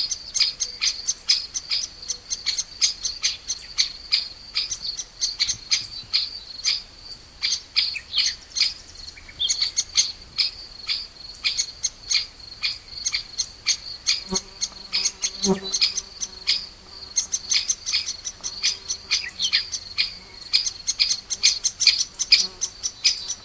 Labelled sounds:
Great Spotted Woodpecker (Dendrocopos major)